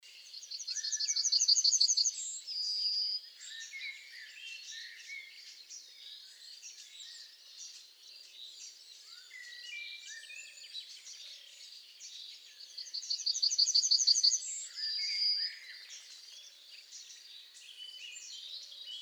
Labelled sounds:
Yellowhammer (Emberiza citrinella)
- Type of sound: song
- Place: Broye-Aubigney-Montseugny, Haute-Saône, Franche-Comté, France
- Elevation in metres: 190
- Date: 2005-06-05 08:00